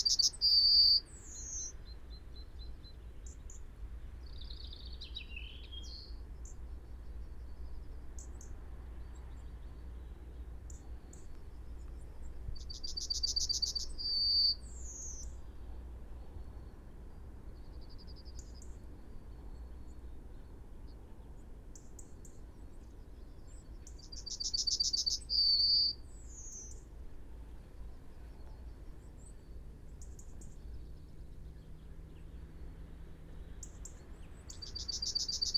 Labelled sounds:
Yellowhammer (Emberiza citrinella)
- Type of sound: song